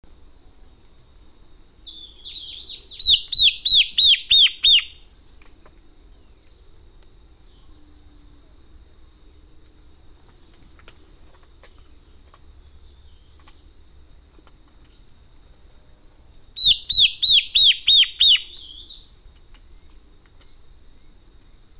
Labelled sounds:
Slender Antbird (Rhopornis ardesiacus)
- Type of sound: song
- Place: Boa Nova, BA - dry forest, Brazil
- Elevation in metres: 650
- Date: 2002-07-25 07:24
- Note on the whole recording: mata de cipó - song of female after playback of pre-recorded tape (probably of male song; female appeared to reply to recorded song, singing immediately after each vocalization)